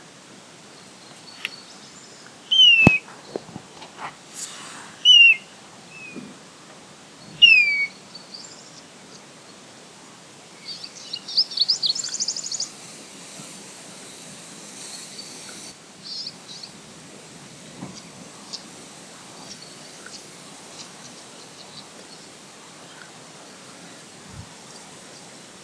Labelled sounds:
African Grey Hornbill (Lophoceros nasutus)
- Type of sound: call